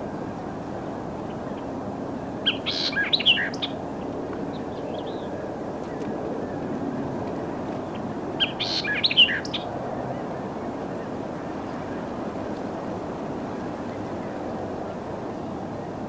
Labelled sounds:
White-eyed Vireo (Vireo griseus)
- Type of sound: song